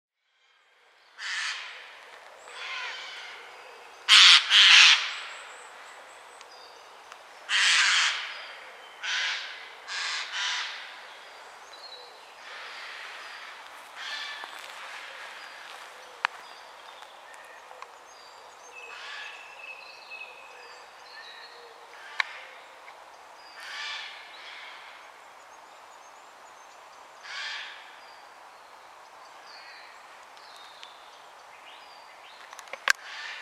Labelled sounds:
Eurasian Jay (Garrulus glandarius)
- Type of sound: alarm call
- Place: Perlacher Forst, Oberbayern, Bayern, Germany
- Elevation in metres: 550